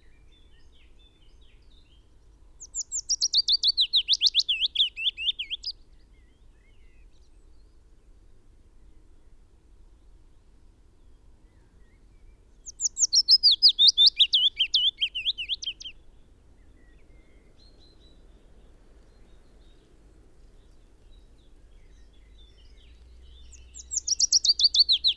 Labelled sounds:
Willow Warbler (Phylloscopus trochilus)
- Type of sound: song